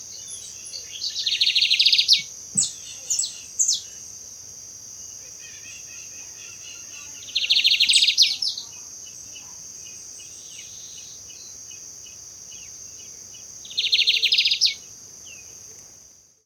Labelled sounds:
Lined Seedeater (Sporophila lineola)
- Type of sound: song
- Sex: male
- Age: adult
- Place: Recanto do Rachado, Pouso Alto, Minas Gerais, Brazil
- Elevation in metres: 1000
- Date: 2024-03-10 07:35